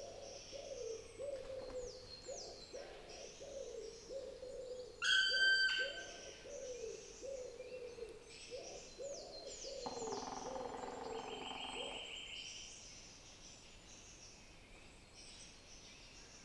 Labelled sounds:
Black Woodpecker (Dryocopus martius)